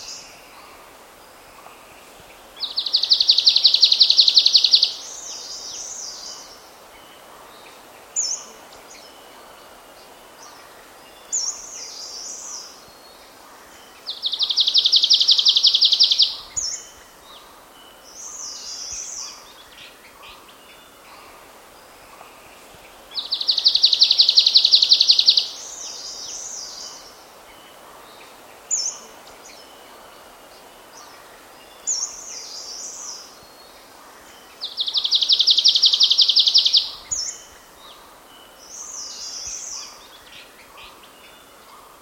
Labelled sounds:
Hume's Treecreeper (Certhia manipurensis)
- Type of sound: song
- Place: Doi Inthanon, km 34, Amphoe Chom Thong, Chang Wat Chiang Mai, Thailand
- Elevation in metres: 1600
- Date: 2016-03-22 08:30